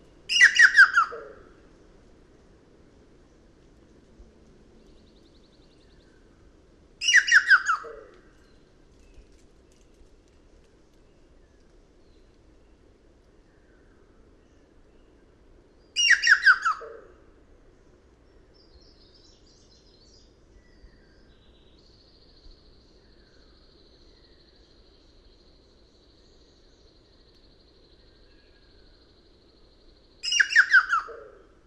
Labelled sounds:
Giant Coua (Coua gigas)
- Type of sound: song